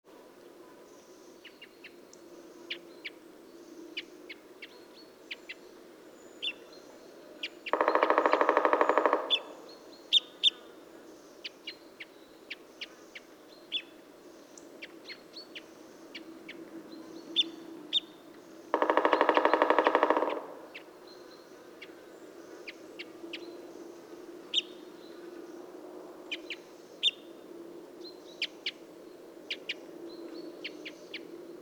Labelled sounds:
Parrot Crossbill (Loxia pytyopsittacus)
- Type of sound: call
- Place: Tivedens National Park, Västergötland, Sweden
- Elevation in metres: 170
- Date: 2013-09-08 07:31
- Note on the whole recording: Eurasian Three-toed Woodpecker drumming in background. Same as XC153217